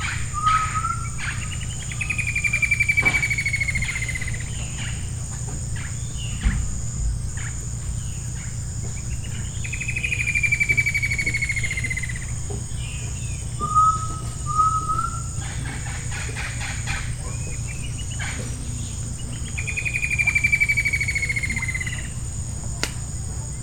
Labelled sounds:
Straight-billed Woodcreeper (Dendroplex picus)
- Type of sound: song